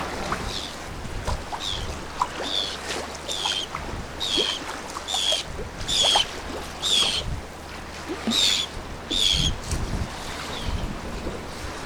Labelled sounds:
Arctic Tern (Sterna paradisaea)
- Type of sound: flight call
- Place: North Sea, offshore, Germany
- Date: 2010-08-05
- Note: AD